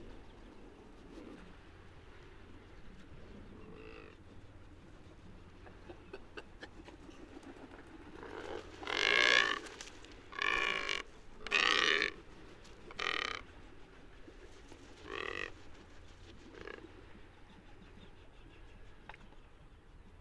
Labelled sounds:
Rock Shag (Leucocarbo magellanicus)
- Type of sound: call